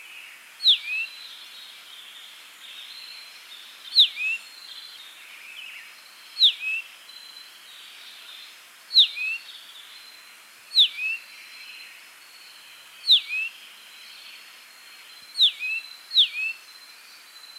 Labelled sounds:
Sombre Hummingbird (Eupetomena cirrochloris)
- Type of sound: dawn song